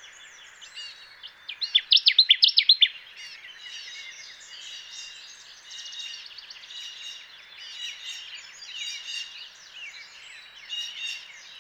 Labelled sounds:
Connecticut Warbler (Oporornis agilis)